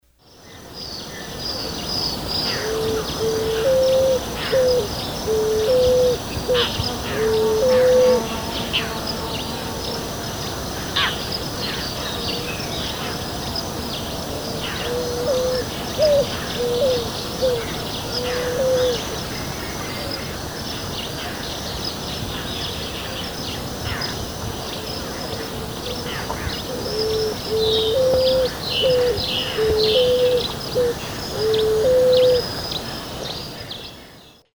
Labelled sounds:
West Peruvian Dove (Zenaida meloda)
- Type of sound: song
- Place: Piura: Coto de Caza El Angolo, Peru
- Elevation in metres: 100